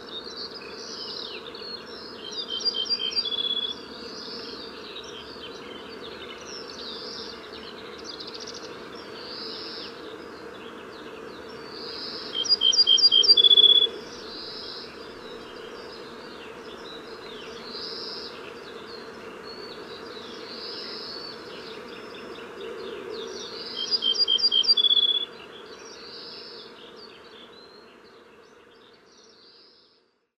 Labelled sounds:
Ortolan Bunting (Emberiza hortulana)
- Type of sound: song